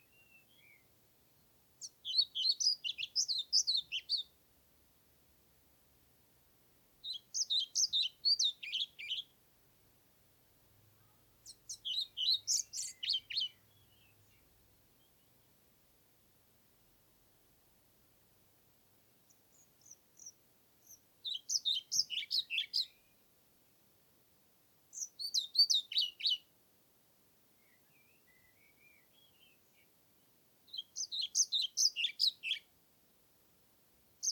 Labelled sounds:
European Pied Flycatcher (Ficedula hypoleuca)
- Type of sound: song